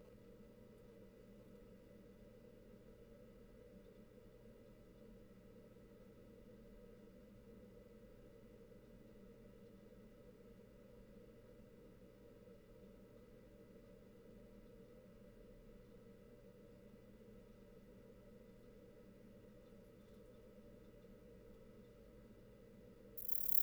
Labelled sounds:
Bicolorana bicolor
- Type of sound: calling song